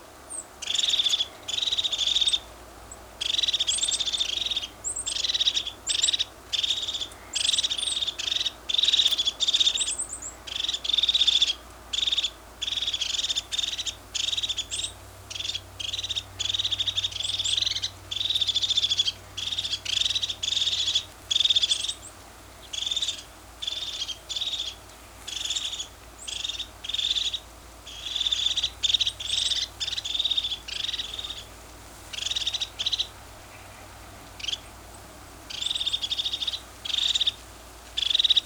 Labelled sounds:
European Crested Tit (Lophophanes cristatus)
- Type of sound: alarm call